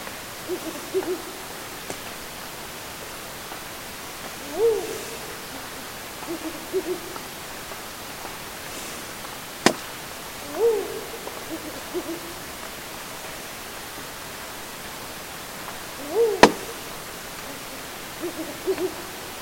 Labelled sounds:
African Wood Owl (Strix woodfordii)
- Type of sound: call